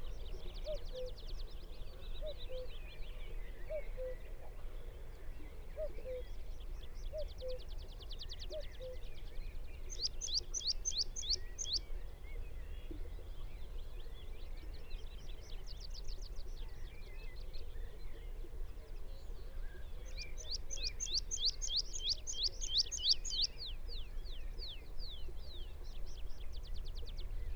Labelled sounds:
Meadow Pipit (Anthus pratensis)
- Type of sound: song